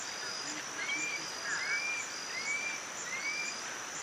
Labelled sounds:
Planalto Tyrannulet (Phyllomyias fasciatus)
- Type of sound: call
- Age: adult
- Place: Monte Alegre, Comunidade Tinguizal Kalunga, Goiás, Brazil
- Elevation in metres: 460
- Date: 2023-03-26 6:58
- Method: in the hand